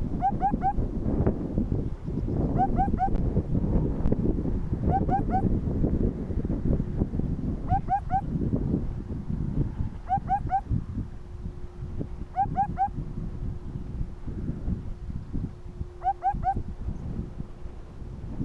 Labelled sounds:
Eurasian Hoopoe (Upupa epops)
- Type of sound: call